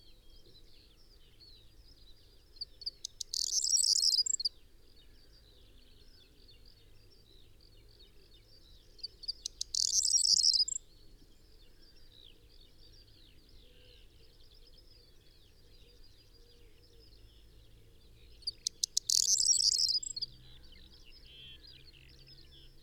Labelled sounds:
Corn Bunting (Emberiza calandra)
- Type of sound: song